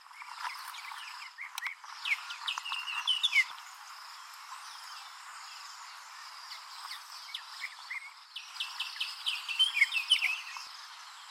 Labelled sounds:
Moustached Grass Warbler (Melocichla mentalis)
- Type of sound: song
- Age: adult
- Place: Marromeu, Sofala, Mozambique
- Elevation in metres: 50
- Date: 2019-12-17 12:30
- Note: Bird calling from low bushes near a stream in mid summer